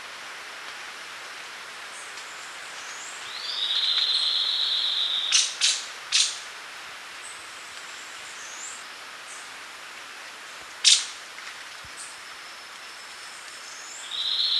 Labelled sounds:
Scalloped Antbird (Myrmoderus ruficauda)